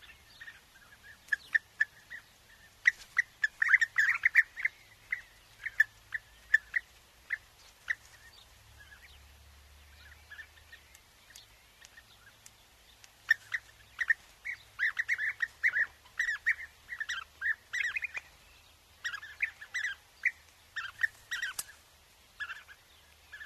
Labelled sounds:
European Bee-eater (Merops apiaster)